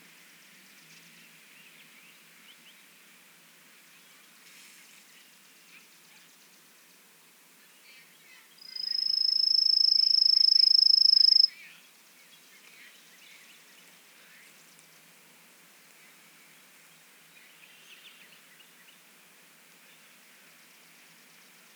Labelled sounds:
Chipping Sparrow (Spizella passerina)
- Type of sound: song